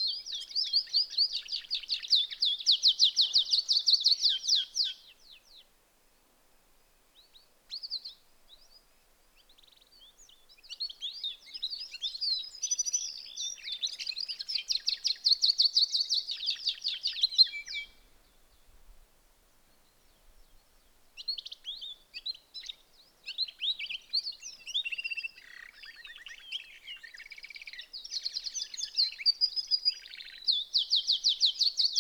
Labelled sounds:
Atlantic Canary (Serinus canaria)